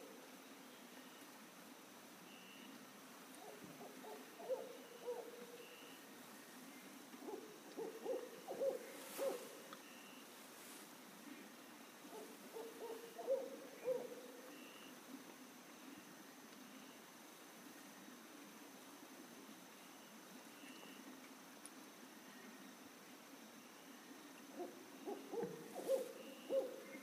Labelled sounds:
Fulvous Owl (Strix fulvescens)